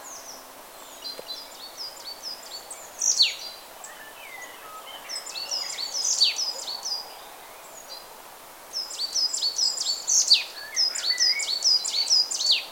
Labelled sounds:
Marsh Tit (Poecile palustris)
- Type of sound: call